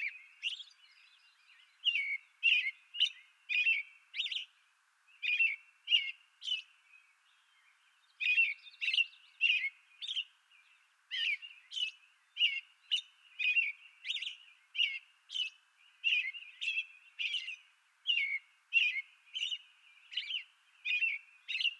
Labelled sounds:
American Robin (Turdus migratorius)
- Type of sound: dawn song